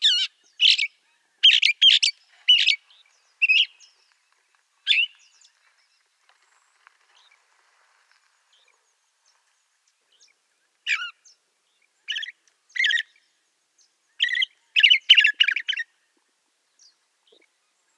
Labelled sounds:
Northern Mockingbird (Mimus polyglottos)
- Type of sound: song